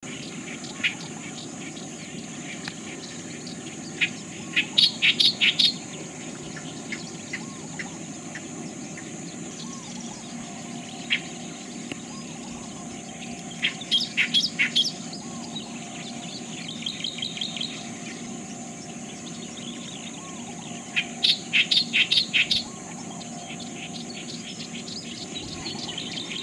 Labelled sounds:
Clamorous Reed Warbler (Acrocephalus stentoreus)
- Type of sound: song
- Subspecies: harterti
- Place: Luzon; Pampanga Province, Candaba Swamp, Philippines
- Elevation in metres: 10
- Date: 2015-03-23 07:30
- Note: Singing from the top of an exposed reed stem